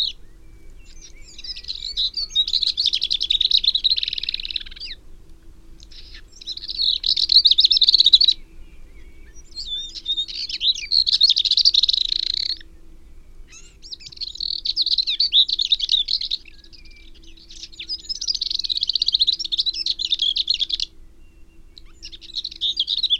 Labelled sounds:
Marmora's Warbler (Curruca sarda)